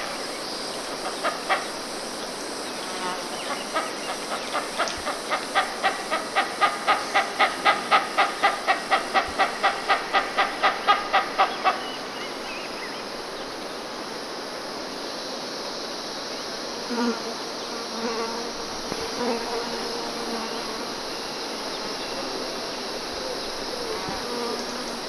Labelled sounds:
Blyth's Hornbill (Rhyticeros plicatus)
- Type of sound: call